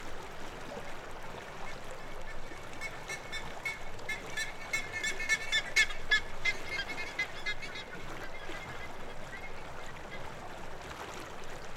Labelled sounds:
Black-faced Ibis (Theristicus melanopis)
- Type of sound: flight call
- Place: Bariloche, Rio Negro, Argentina
- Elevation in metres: 400
- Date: 2010-01-23 07:00
- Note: I was recording the stream and this (these?) bird flew past above. It was early morning,that's all I remember. I'm using the stream sound in a film I'm working on and been asked what the bird is. Any help would be greatly appreciated!